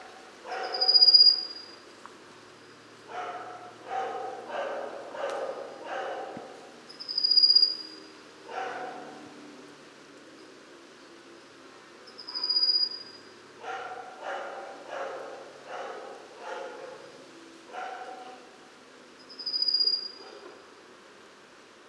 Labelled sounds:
Rufous-faced Warbler (Abroscopus albogularis)
- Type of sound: song
- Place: Alishan Township, Taiwan Province, Taiwan
- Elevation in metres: 1500
- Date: 2020-01-22 11:30